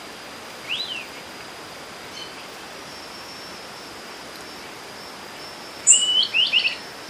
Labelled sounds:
Long-tailed Tyrant (Colonia colonus)
- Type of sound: call, song
- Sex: male
- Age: adult
- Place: Parque Estadual Altamiro de Moura Pacheco, Goianápolis, Goiás, Brazil
- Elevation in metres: 800
- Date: 2021-06-15 11:49